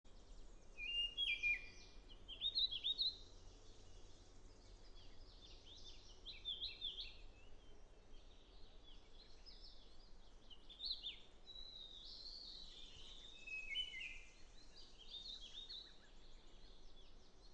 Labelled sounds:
Blue-fronted Robin (Cinclidium frontale)
- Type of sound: song
- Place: Hailuogou, Gongga Shan, Sichuan Sheng, China
- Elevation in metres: 2500
- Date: 2016-06-06 08:00